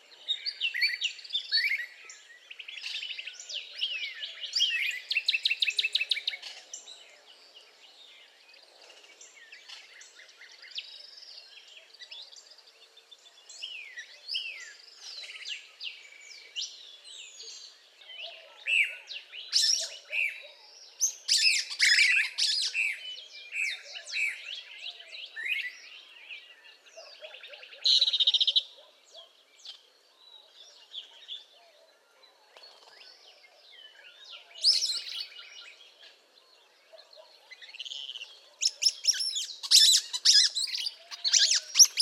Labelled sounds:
Streak-backed Oriole (Icterus pustulatus)